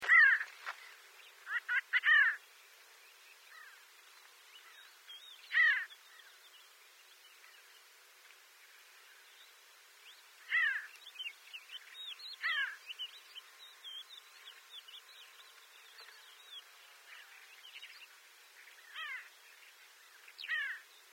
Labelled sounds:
Pin-tailed Sandgrouse (Pterocles alchata)
- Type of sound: flight call
- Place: Timoneda d'Alfés, Lleida, Catalonia, Spain
- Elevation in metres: 190
- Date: 2013-07-06 09:38